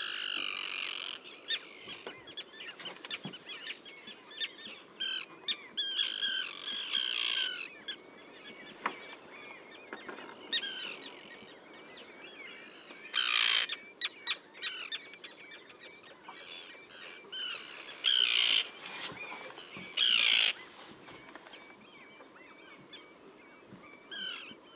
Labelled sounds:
Common Tern (Sterna hirundo)